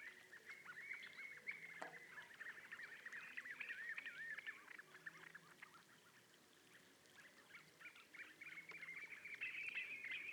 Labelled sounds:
Common Ringed Plover (Charadrius hiaticula)